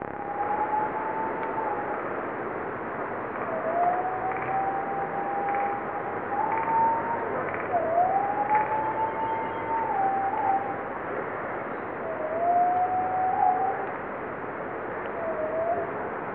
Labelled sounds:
Ryukyu Green Pigeon (Treron permagnus)
- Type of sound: song
- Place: Amami Bird Observation Forest, Kagoshima, Japan
- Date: 2018-05-16 17:18